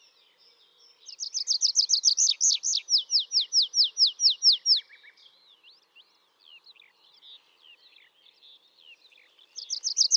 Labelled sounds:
Tree Pipit (Anthus trivialis)
- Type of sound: song
- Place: Davron, Yvelines, Île-de-France, France
- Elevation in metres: 110
- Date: 2020-05-02 07:00